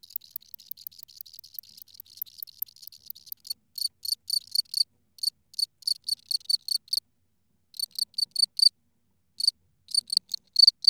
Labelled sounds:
Field Cricket (Gryllus campestris)
- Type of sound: courtship song